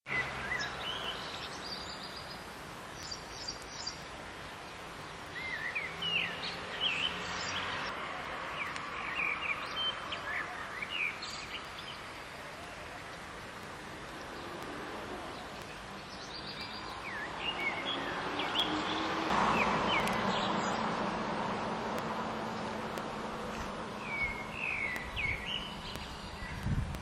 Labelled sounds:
Common Blackbird (Turdus merula)
- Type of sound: song
- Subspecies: syriacus
- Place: Herzliya Pituach, Israel
- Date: 2011-04-18 15:30
- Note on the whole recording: Intervals between some songs shortened because of car noise. Seems to be more varied than Blackbirds from Europe in my opinion